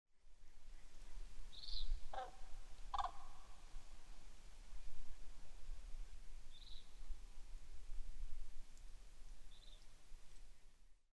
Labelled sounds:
Common Crane (Grus grus)
- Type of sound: call
- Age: juvenile
- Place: Akcja Siemianowka Bird Ringing Station (near Siemianowka), Podlaskie Voivodeship, Poland
- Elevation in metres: 150
- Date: 2020-10-12 02:30